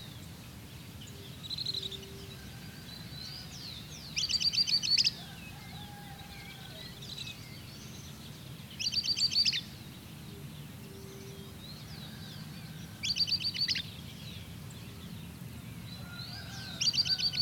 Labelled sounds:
Southern Beardless Tyrannulet (Camptostoma obsoletum)
- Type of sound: dawn song